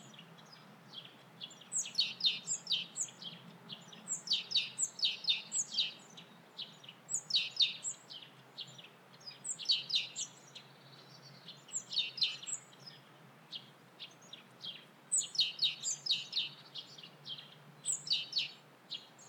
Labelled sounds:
Great Tit (Parus major)
- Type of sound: call